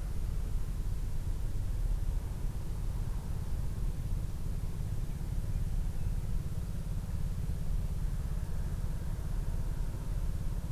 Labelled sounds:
Eurasian Curlew (Numenius arquata)
- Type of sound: call